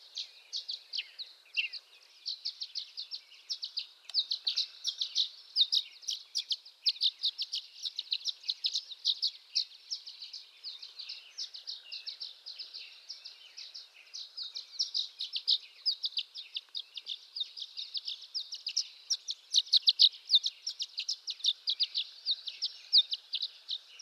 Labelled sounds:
Violet-green Swallow (Tachycineta thalassina)
- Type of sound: dawn song